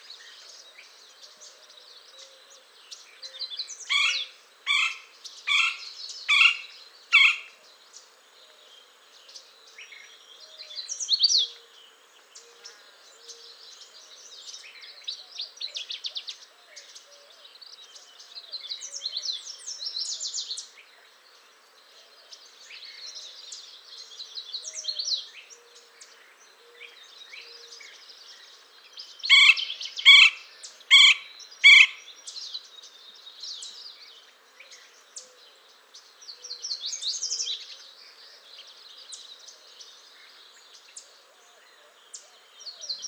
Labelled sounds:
Gila Woodpecker (Melanerpes uropygialis)
- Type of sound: call